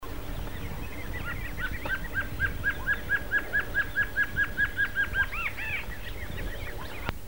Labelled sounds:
Black-crested Antshrike (Sakesphorus canadensis)
- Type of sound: Song
- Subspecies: pulchellus
- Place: Sabana Grande (aprox 20 km al W de la ciudad de Riohacha), Municipio Riohacha, La Guajira, Colombia
- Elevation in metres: 3
- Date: 2000-11-01